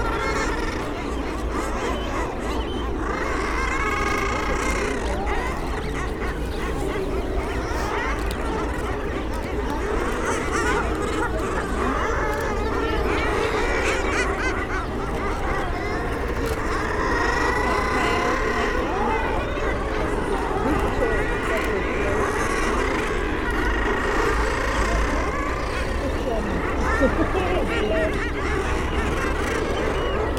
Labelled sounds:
Common Murre (Uria aalge)